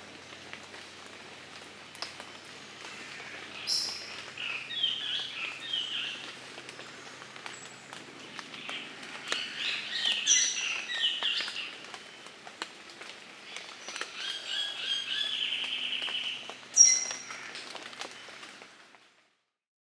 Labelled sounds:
Bridled Honeyeater (Bolemoreus frenatus)
- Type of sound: song